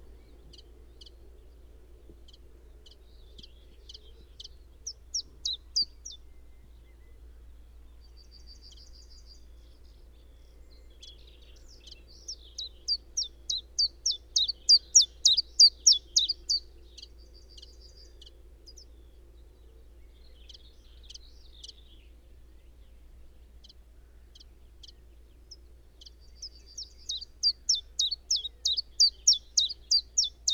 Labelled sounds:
Common Chiffchaff (Phylloscopus collybita)
- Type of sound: song